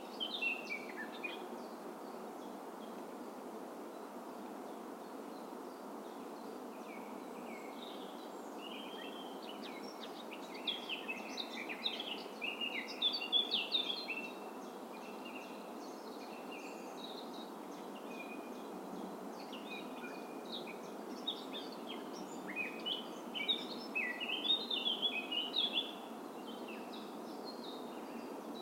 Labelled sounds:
Eurasian Blackcap (Sylvia atricapilla)
- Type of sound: song